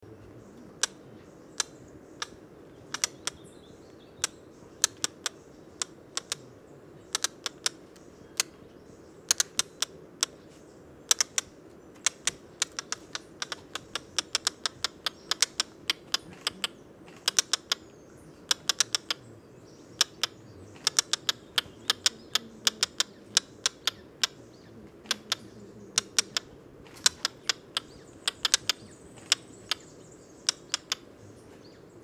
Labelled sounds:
Toucan Barbet (Semnornis ramphastinus)
- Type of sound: bill snaps
- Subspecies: ramphastinus
- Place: Paz de las Aves, Pichincha, Ecuador
- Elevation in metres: 250
- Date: 2010-08-16 09:30